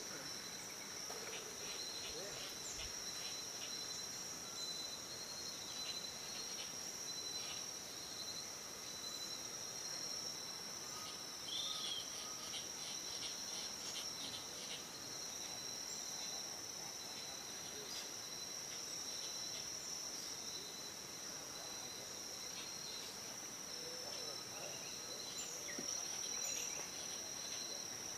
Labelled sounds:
Masked Tityra (Tityra semifasciata)
- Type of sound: song
- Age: adult
- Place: Fazenda São Miguel, Itajá, Goiás, Brazil
- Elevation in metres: 550
- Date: 2024-01-18 6:03
- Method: in the hand